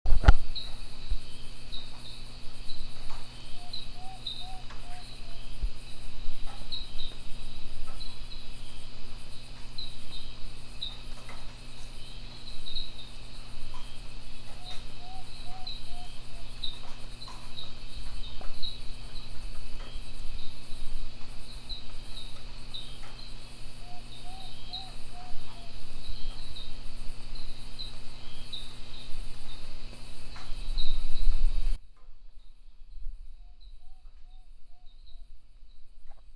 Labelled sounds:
Bare-shanked Screech Owl (Megascops clarkii)
- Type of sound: song
- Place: Rio Macho, Cartago, Costa Rica
- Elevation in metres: 1100
- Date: 2009-07-06